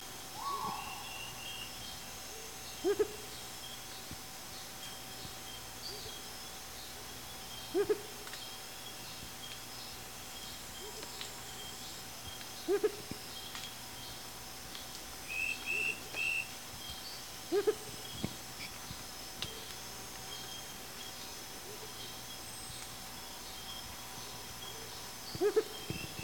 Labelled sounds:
Amazonian Motmot (Momotus momota)
- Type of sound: song
- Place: Lower Rio Caura area, Bolivar 50 -, Venezuela
- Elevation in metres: 100
- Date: 1990-12-28 05:30